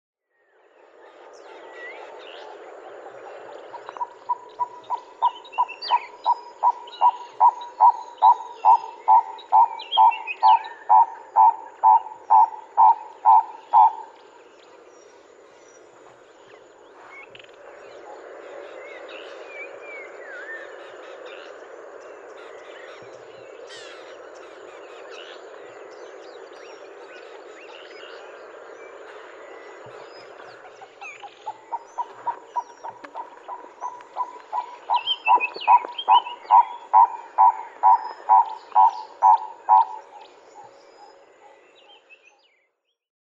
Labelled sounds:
Purple-crested Turaco (Gallirex porphyreolophus)
- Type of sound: song
- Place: Cheetah Inn area, Hoedspruit, Limpopo, South Africa
- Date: 2013-02-12 07:00